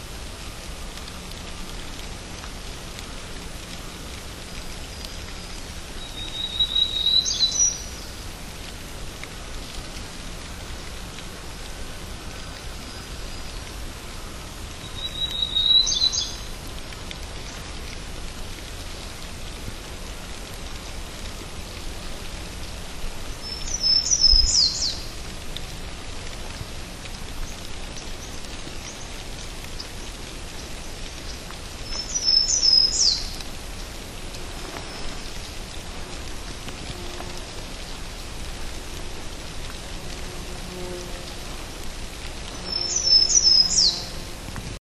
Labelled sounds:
Townsend's Warbler (Setophaga townsendi)
- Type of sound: song